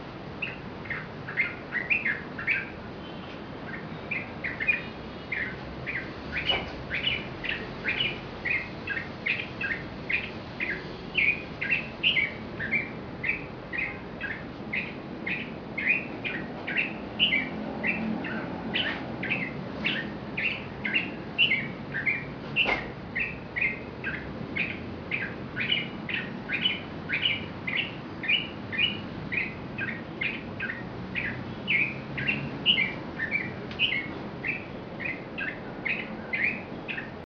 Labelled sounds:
Yellow-vented Bulbul (Pycnonotus goiavier)
- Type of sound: song